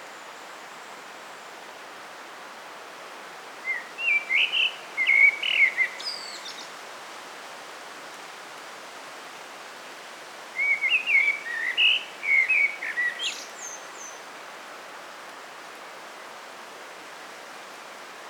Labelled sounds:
Common Blackbird (Turdus merula)
- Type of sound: song